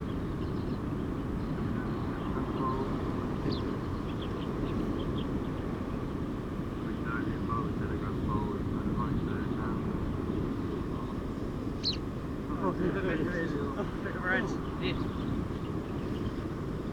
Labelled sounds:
Richard's Pipit (Anthus richardi)
- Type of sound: flight call
- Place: Kilnsea, East Riding of Yorkshire, England, United Kingdom
- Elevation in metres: 0
- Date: 2018-10-31 10:00
- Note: Fly by at Numpties recorded with an Olympus LS-12 and a Dodotronic parabolic dish